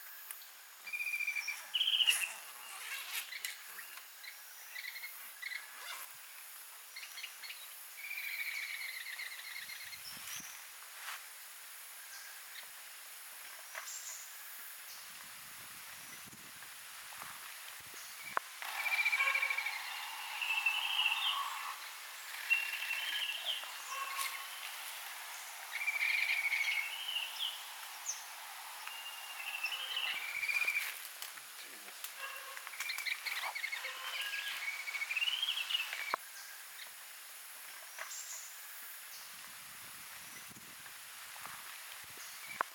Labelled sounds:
Black-ringed White-eye (Zosterops anomalus)
- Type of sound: song